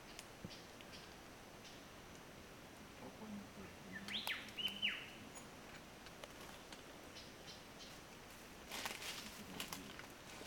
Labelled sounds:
Vanikoro Monarch (Mayrornis schistaceus)
- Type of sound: call
- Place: Oeili, Vanikoro, Santa Cruz Islands, Temotu Province, Solomon Islands
- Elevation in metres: 30
- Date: 2015-10-30 12:00
- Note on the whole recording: Tape used to lure in pair. Also seen was a pair of Rhipidura and a Pachycephala